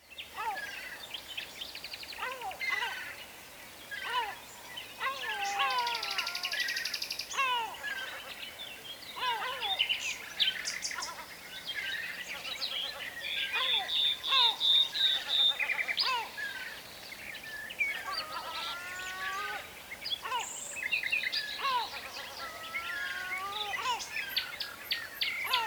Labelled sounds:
Yellow-legged Gull (Larus michahellis)
- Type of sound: begging call, call, song
- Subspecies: michahellis
- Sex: female, male
- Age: juvenile
- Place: Marais de l'Etournel, Pougny, Ain, France
- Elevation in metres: 340
- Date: 2014-05-27 21:00
- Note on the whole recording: 3 adults and at least one chick (begging) on breeding site